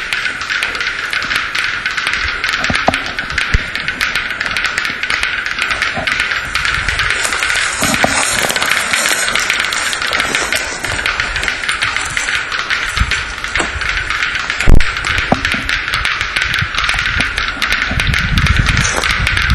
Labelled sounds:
Black-billed Capercaillie (Tetrao urogalloides)
- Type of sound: km east of Ulaan Bator ? lekking